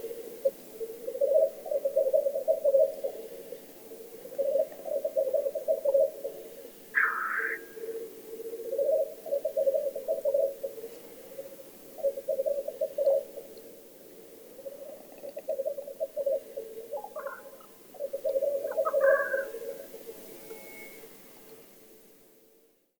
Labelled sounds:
Black Grouse (Lyrurus tetrix)